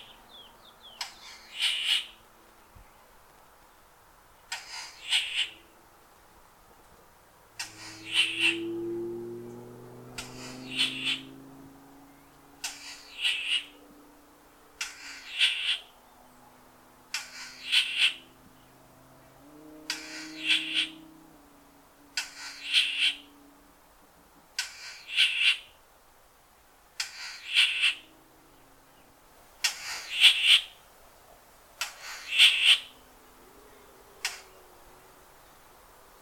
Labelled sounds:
Southern Boubou (Laniarius ferrugineus)
- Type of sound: call